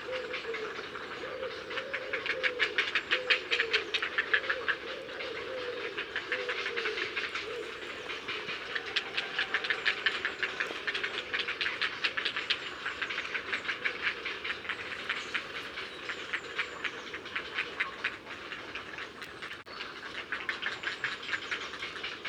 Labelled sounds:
Grey Heron (Ardea cinerea)
- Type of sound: call